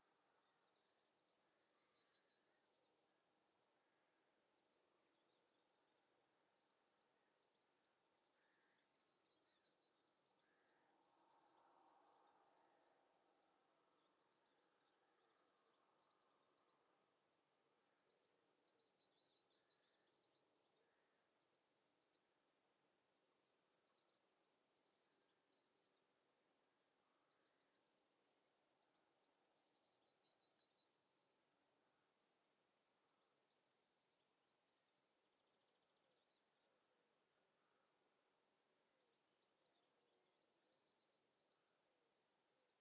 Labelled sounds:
Yellowhammer (Emberiza citrinella)
- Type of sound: call, song
- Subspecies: caliginosa
- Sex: male
- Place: Trashy Hill, Fylde, Lancashire, England, United Kingdom
- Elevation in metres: 10
- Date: 2015-07-03 07:00